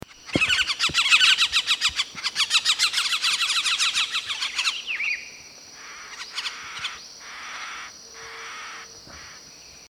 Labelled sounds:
Yellow-tufted Woodpecker (Melanerpes cruentatus)
- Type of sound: call, song
- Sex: female, male
- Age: adult
- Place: Barra do Bugres, Barra do Bugres, Mato Grosso, Brazil
- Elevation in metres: 280
- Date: 2020-11-08 17:00